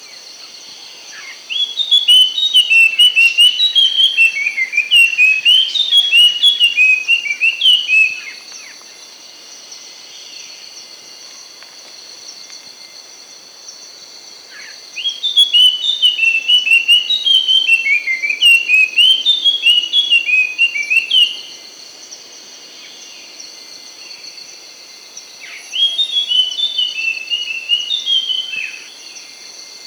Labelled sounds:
Puff-throated Babbler (Pellorneum ruficeps)
- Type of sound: song
- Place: Khao Ka Chong Water Fall (near ตำบล ช่อง), อำเภอ นาโยง, ตรัง, Thailand
- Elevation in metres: 70
- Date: 1984-06-17 07:30
- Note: One in undergrowth of valley-bottom primary evergreen forest near river